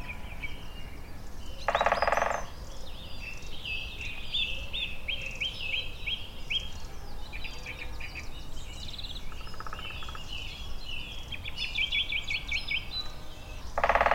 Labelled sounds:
Great Spotted Woodpecker (Dendrocopos major)
- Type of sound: drumming